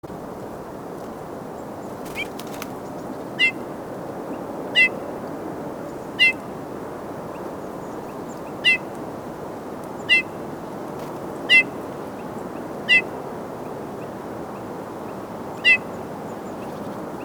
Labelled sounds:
Eurasian Bullfinch (Pyrrhula pyrrhula)
- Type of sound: call
- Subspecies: pyrrhula
- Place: Cheboksary, gorod Cheboksary, Chuvashia, Russian Federation
- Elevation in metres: 180
- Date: 2017-03-18 10:00